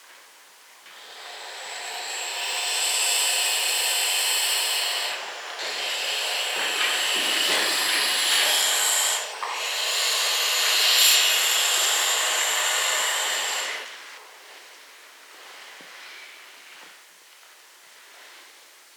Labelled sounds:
Western Barn Owl (Tyto alba)
- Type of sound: begging call
- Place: Senlisse, Yvelines, Île-de-France, France
- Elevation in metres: 170
- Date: 2019-05-26 02:00
- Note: Now I know where Dark Vador soundtrack came from ;)